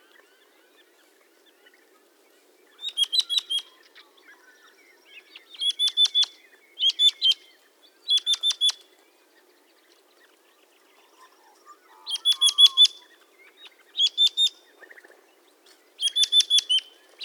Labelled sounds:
Chestnut-crowned Babbler (Pomatostomus ruficeps)
- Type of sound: call